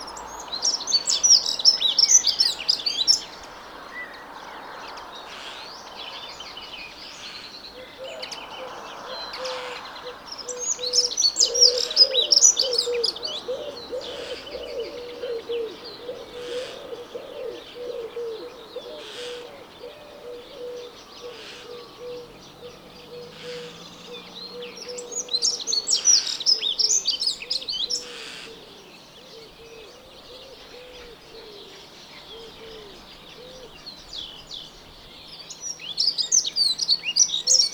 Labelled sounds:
Dunnock (Prunella modularis)
- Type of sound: song
- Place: Gedser, Danmarksgade, Denmark
- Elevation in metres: 8
- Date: 2017-05-21 06:17
- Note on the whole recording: Song during second clutch period which is less intense